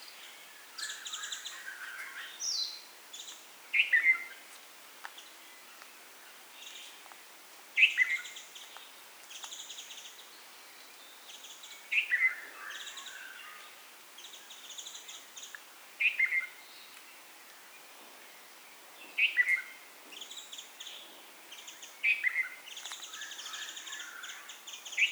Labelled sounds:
Red-vented Bulbul (Pycnonotus cafer)
- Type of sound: call